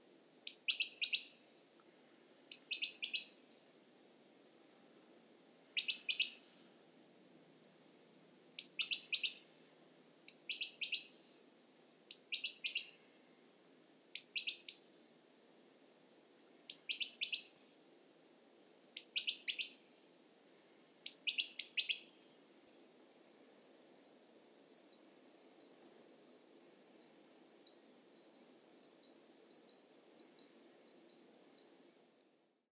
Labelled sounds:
Great Tit (Parus major)
- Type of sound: call